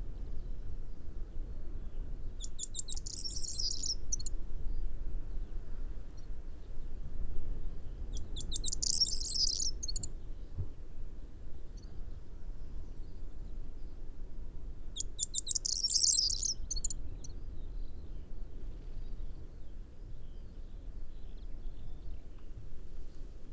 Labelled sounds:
Corn Bunting (Emberiza calandra)
- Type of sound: song